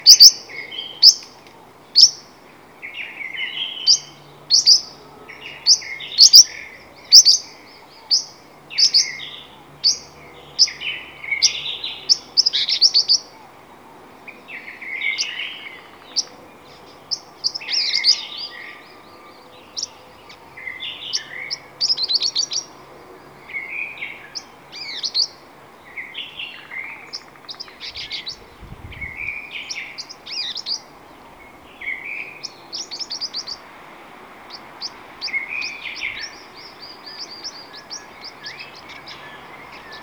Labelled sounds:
Green-rumped Parrotlet (Forpus passerinus)
- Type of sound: aberrant, song
- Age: adult
- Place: Taratara, Venezuela
- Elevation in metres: 40
- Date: 2020-08-08 08:30
- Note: Grabado en Taratara Municipio Colina Estado Falcón En horas de la mañana